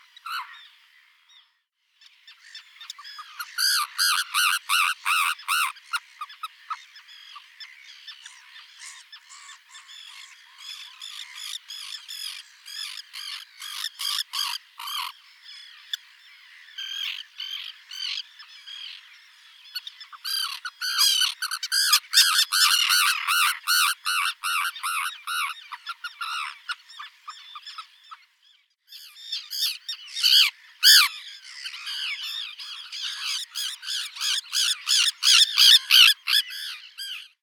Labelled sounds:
Common Tern (Sterna hirundo)